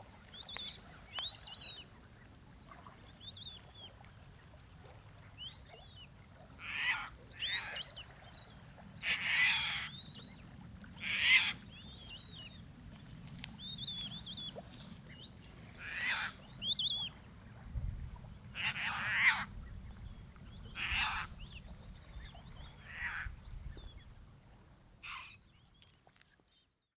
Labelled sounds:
Caspian Tern (Hydroprogne caspia)